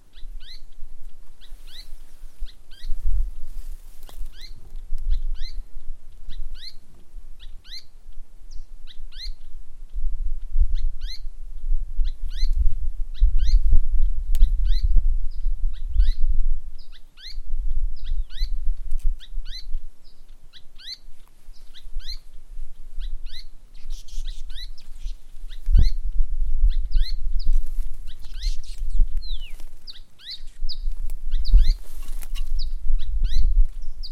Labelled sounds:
Azara's Spinetail (Synallaxis azarae)
- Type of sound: call